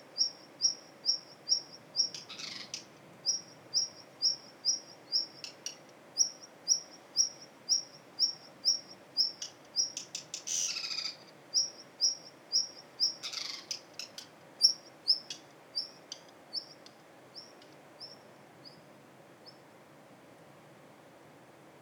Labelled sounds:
Black Redstart (Phoenicurus ochruros)
- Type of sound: call